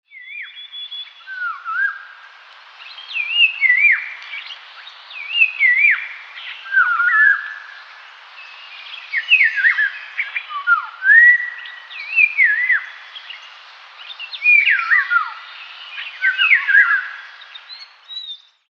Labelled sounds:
Maroon Oriole (Oriolus traillii)
- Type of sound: song
- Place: Nobding, Bhutan
- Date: 2005-04-18
- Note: two males singing